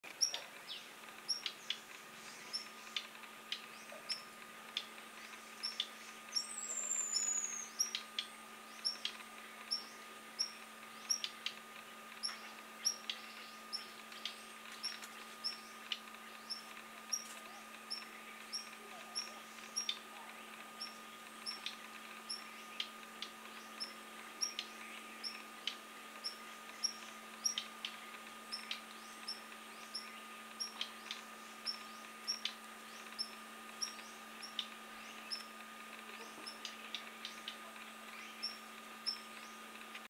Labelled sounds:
Siberian Blue Robin (Larvivora cyane)
- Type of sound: call
- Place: Doi Pha Hom Pok, Thailand
- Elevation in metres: 1200
- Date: 2013-02-05 07:00